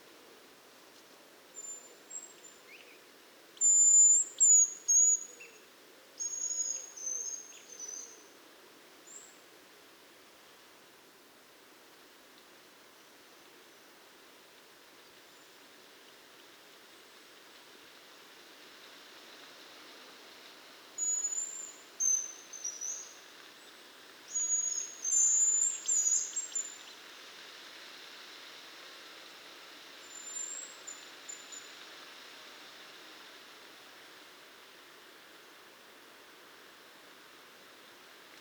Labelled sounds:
Hazel Grouse (Tetrastes bonasia)